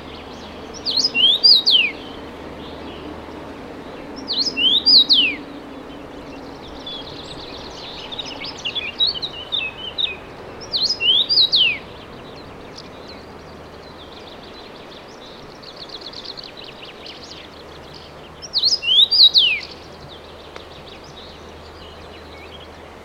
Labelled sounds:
Common Rosefinch (Carpodacus erythrinus)
- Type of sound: song